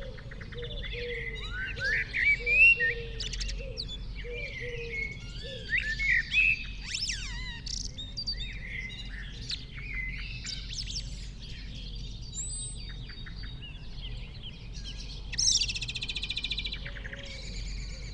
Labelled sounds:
Common Blackbird (Turdus merula)
- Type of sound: song